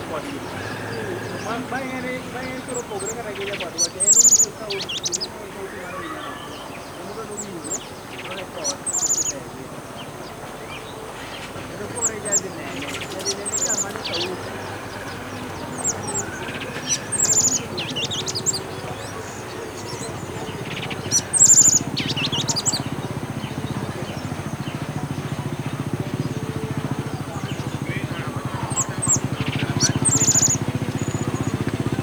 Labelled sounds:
Swamp Flycatcher (Muscicapa aquatica)